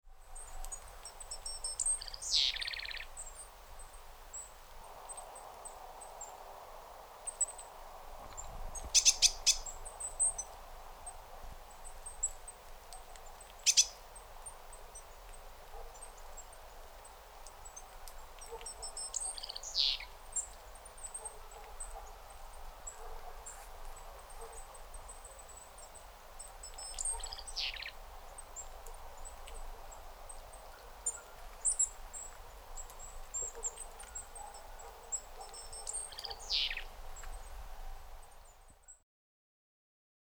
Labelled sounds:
Willow Tit (Poecile montanus)
- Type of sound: call, subsong
- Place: Gmina Lipowiec Kościelny, mławski, mazowieckie, Poland
- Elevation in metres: 170
- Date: 2017-01-28 09:30